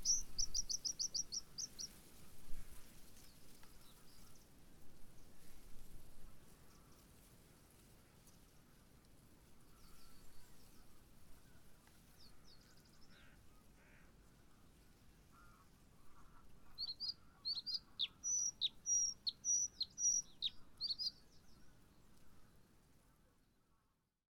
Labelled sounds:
Bluethroat (Luscinia svecica)
- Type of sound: song